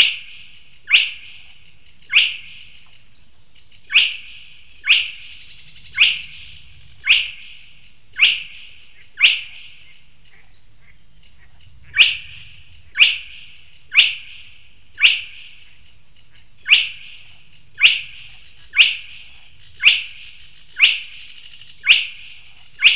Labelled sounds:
Spotted Crake (Porzana porzana)
- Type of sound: song